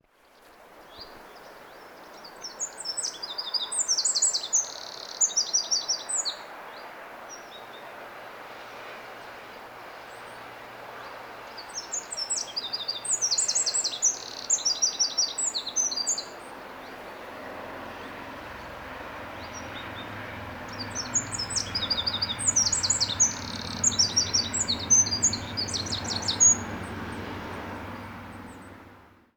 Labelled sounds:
Eurasian Wren (Troglodytes troglodytes)
- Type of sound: song
- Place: Parque Natural de L'Albufera de Valencia --Devesa de l'Albufera, Spain
- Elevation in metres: 0
- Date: 2021-02-14 10:37
- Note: Pinada con sotobosque muy tupido